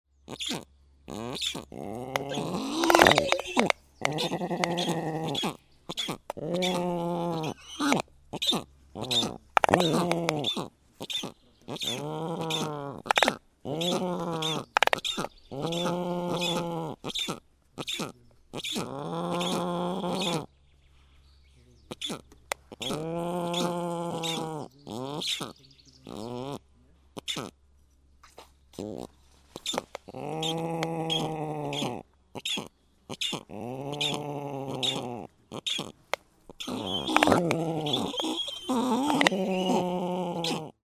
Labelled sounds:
Black Stork (Ciconia nigra)
- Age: juvenile
- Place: Gmina Leoncin (near Leoncin), nowodworski, mazowieckie, Poland
- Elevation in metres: 70
- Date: 2014-06-16 10:39
- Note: 2 pull on the nest - reaction on human, two different type of call and bill clapping